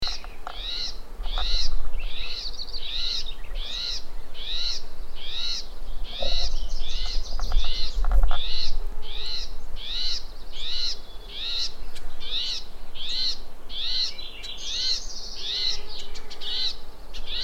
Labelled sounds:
Warbling Vireo (Vireo gilvus)
- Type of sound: call
- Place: Calico Trailhead, San Juan NF, Dolores County, Colorado, United States
- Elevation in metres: 3100
- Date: 2014-06-30 10:15
- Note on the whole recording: Long stream of agitation calls, occasionally with song snippets mixed in. Bird in willow grove in alpine meadow surrounded by spruce-fir